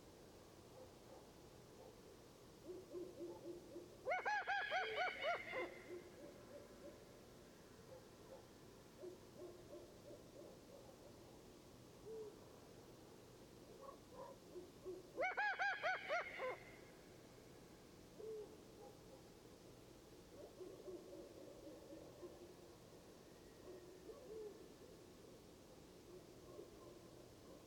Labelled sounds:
Eurasian Eagle-Owl (Bubo bubo)